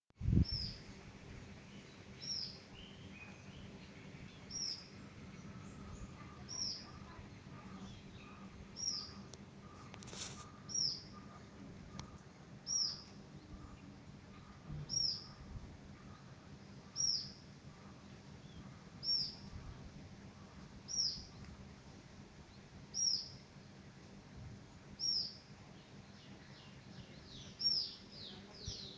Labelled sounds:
Tawny-bellied Babbler (Dumetia hyperythra)
- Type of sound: call, song
- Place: Bardez (near Penha de França), North Goa, Goa, India
- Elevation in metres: 40
- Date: 2018-11-13 14:18